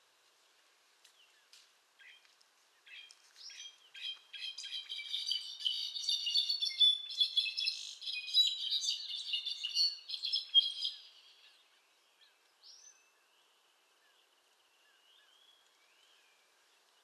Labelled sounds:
Brown-backed Solitaire (Myadestes occidentalis)
- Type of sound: song